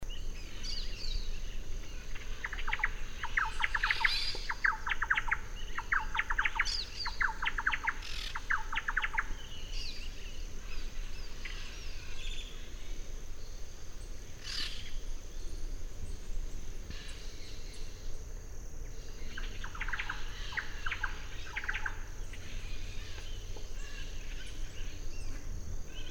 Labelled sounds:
Thrush-like Wren (Campylorhynchus turdinus)
- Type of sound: duet, song
- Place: Reserva Natural da Vale do Rio Doce, ES, Brazil
- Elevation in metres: 40
- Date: 2004-03-15 08:13